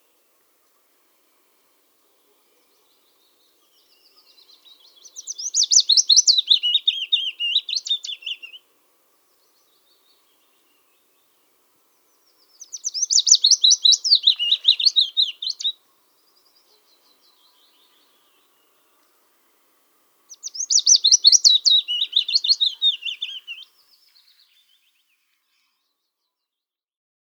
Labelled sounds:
Willow Warbler (Phylloscopus trochilus)
- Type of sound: song